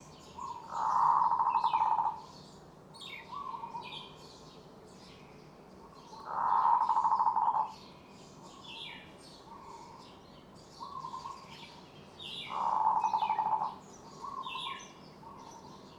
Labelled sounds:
Zebra Dove (Geopelia striata)
- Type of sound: call
- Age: adult
- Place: Grand Gaube, Rivière du Rempart District, Mauritius
- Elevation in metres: 10
- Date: 2023-09-15 06:30
- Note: purring call from bird sitting on balcony